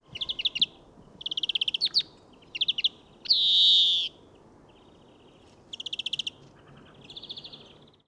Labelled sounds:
European Greenfinch (Chloris chloris)
- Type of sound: song
- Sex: male
- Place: Umeå stad, Västerbottens län, Sweden
- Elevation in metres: 10
- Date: 2021-04-09 18:00